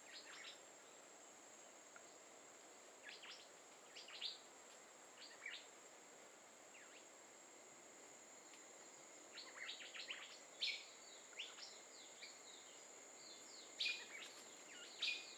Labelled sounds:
Melanesian Whistler (Pachycephala chlorura)
- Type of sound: song